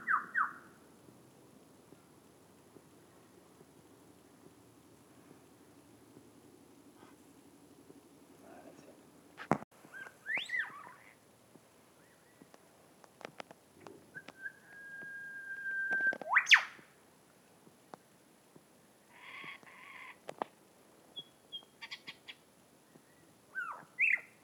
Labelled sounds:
Superb Lyrebird (Menura novaehollandiae)
- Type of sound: song